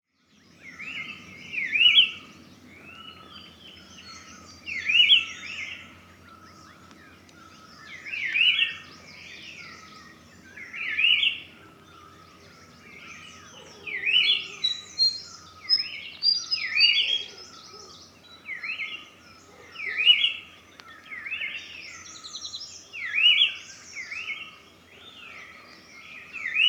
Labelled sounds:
Chestnut-crowned Laughingthrush (Trochalopteron erythrocephalum)
- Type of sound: song
- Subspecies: kali
- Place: Shivapuri National Park, Kathmandu, Bagmati Province, Nepal
- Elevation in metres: 2400
- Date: 2023-03-14 09:30